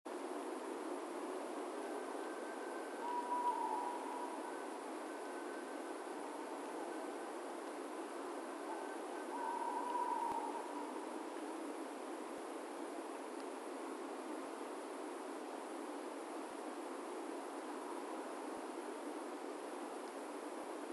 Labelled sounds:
Tawny Owl (Strix aluco)
- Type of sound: call, song
- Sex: male
- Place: Siebentischwald, Augsburg, Bavarian Swabia, Bavaria, Germany
- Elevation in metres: 500
- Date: 2014-09-04 21:00
- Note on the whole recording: in mixed forest -- sound was trapped This is "PART 1" of 2 from this bird-ID ... ("PART 2" is XC195253)